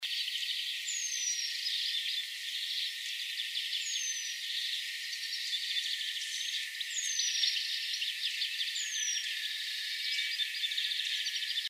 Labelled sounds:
Eurasian Penduline Tit (Remiz pendulinus)
- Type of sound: call
- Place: paseo de san juan de aznalfarache, sevilla, andalucía, Spain
- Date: 2015-04-11